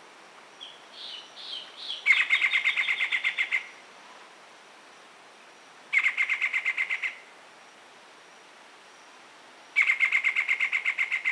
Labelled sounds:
Goeldi's Antbird (Percnostola goeldii)
- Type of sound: alarm call